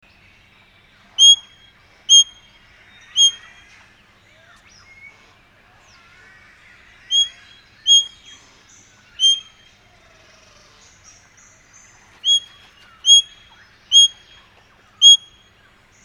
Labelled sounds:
Australian King Parrot (Alisterus scapularis)
- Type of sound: call
- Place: O'Reilly's Rainforest Retreat, Lamington National Park, Queensland, Australia
- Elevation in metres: 900
- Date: 2016-01-05 06:00
- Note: calls from an adult bird sitting high in a tall tree near a feeding station